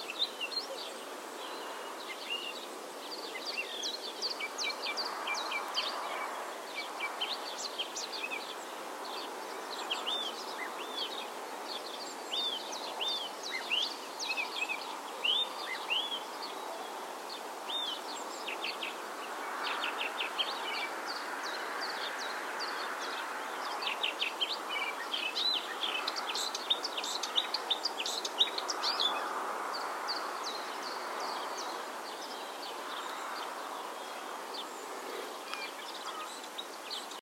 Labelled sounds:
Eurasian Blackcap (Sylvia atricapilla)